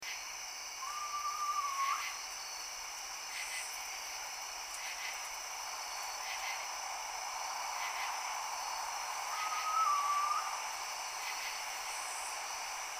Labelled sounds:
Eastern Screech Owl (Megascops asio)
- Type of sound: call
- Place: Elkins Park, PA, United States
- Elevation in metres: 60
- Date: 2014-08-14 00:50
- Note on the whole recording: wailing, very similar to N Saw-whet Owl, confirmed by occasional tremolos